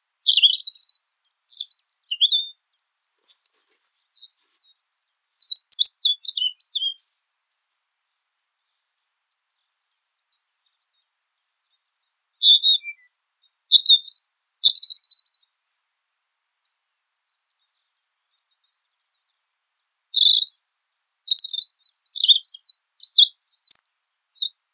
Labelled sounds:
European Robin (Erithacus rubecula)
- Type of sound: song